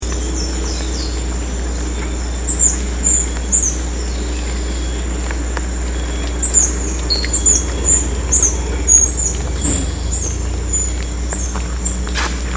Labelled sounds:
Rufous-tailed Hummingbird (Amazilia tzacatl)
- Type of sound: song
- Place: La Selva Biological Station, Sarapiqui, Heredia, Costa Rica
- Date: 2012-07-05 5:29